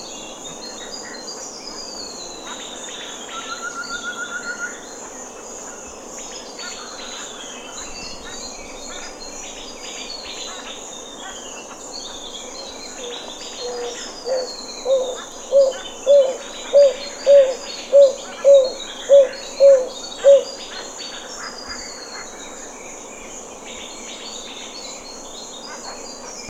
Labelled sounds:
Narina Trogon (Apaloderma narina)
- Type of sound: song